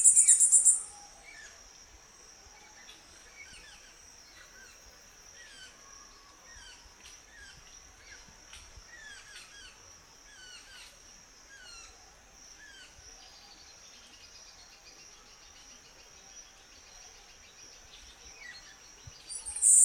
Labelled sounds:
Slate-colored Seedeater (Sporophila schistacea)